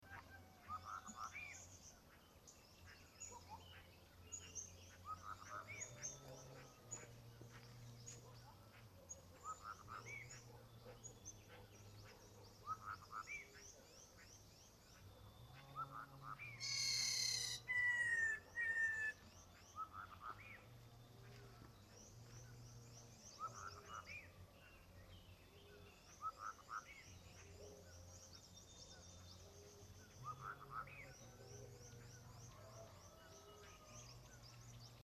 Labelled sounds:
Grey-sided Laughingthrush (Pterorhinus caerulatus)
- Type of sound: call, song
- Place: Yuksom, West Sikkim, Sikkim, India
- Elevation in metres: 1600
- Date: 2016-05-12 06:09